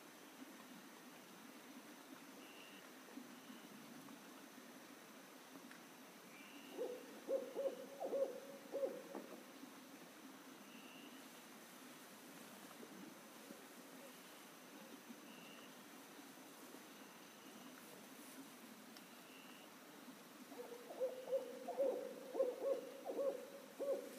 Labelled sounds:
Fulvous Owl (Strix fulvescens)